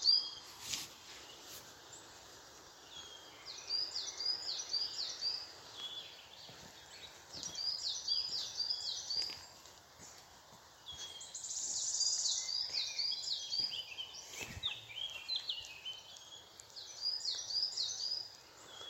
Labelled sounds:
Coal Tit (Periparus ater)
- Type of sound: song